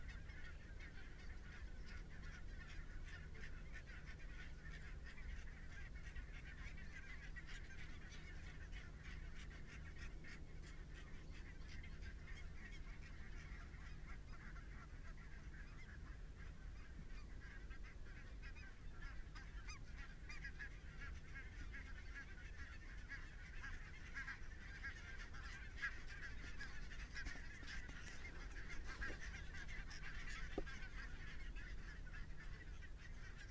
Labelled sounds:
Barnacle Goose (Branta leucopsis)
- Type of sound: call, flight call
- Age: adult
- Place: Ruthwell, Dumfries and Galloway, Scotland, United Kingdom
- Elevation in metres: 10
- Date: 2022-02-02 09:40